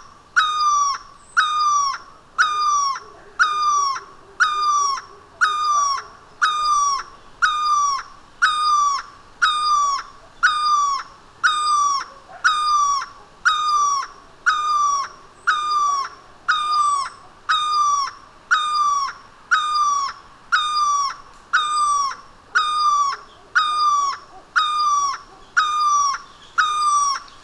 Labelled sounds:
Great Barbet (Psilopogon virens)
- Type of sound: song